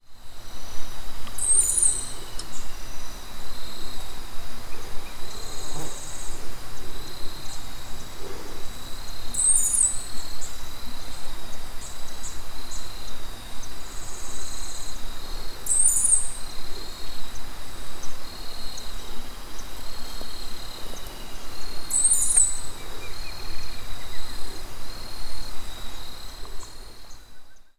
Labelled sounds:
Uniform Finch (Haplospiza unicolor)
- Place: Parque Nacional Iguazú. RN 101., Argentina
- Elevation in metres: 260
- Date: 2021-06-11 09:45